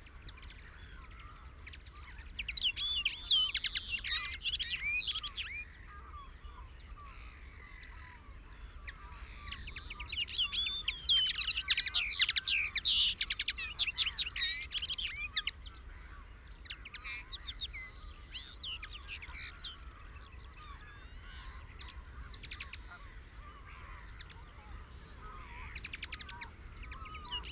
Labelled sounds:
Common Linnet (Linaria cannabina)